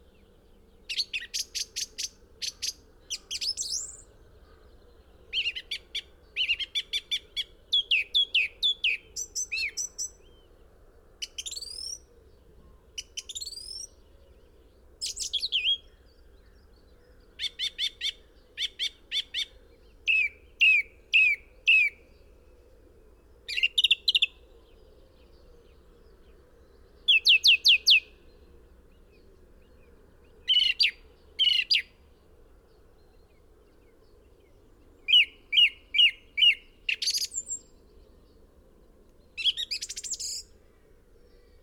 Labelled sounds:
Song Thrush (Turdus philomelos)
- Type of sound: song